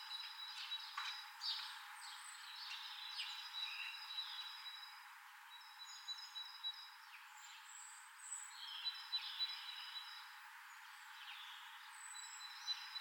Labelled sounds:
Great Tit (Parus major)
- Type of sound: call